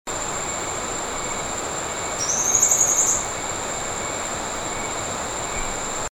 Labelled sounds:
Olive-backed Flowerpecker (Prionochilus olivaceus)
- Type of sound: call
- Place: Aurora Province, Luzon, Philippines
- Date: 2009-08-04
- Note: a single call burst